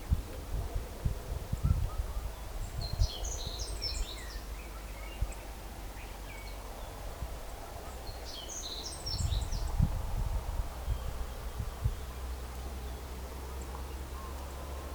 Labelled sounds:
Black-faced Bunting (Emberiza spodocephala)
- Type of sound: song